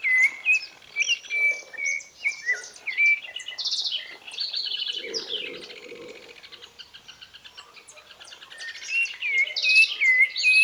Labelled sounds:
Rufous-bellied Thrush (Turdus rufiventris)
- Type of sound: song